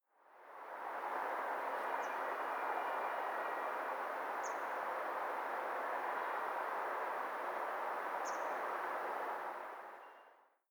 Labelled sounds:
Grey Wagtail (Motacilla cinerea)
- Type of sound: flight call
- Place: Poznań, Poznań, wielkopolskie, Poland
- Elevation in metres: 90
- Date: 2019-08-24 05:55
- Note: High Pass Filter (24dB/500Hz)